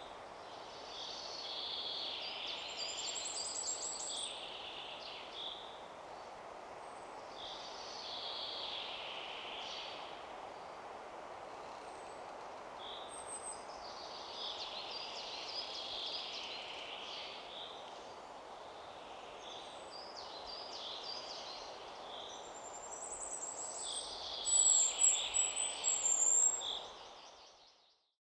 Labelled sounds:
Hazel Grouse (Tetrastes bonasia)
- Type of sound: song